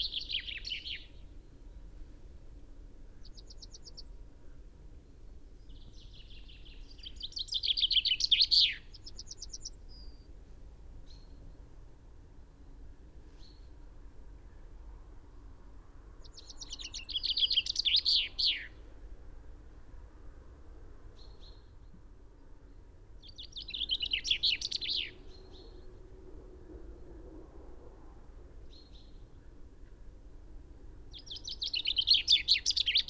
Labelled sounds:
Common Chaffinch (Fringilla coelebs)